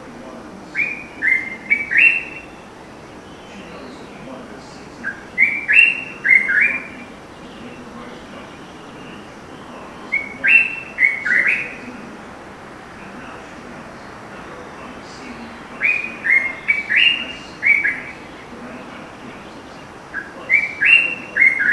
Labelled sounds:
Dark-capped Bulbul (Pycnonotus tricolor)
- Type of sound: song